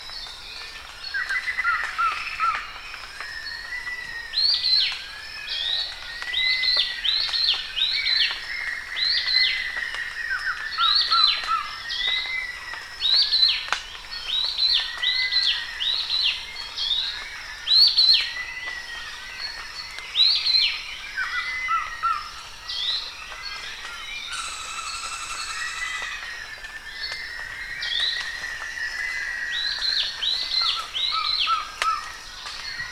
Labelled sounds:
Collared Trogon (Trogon collaris)
- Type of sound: song
- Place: Rio Cristalino Jungle Lodge, Mato Grosso, Brazil
- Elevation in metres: 200
- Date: 2005-07-23 06:15
- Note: ID certainty 100%. (Archiv. tape 373 side A track 47 seq. B)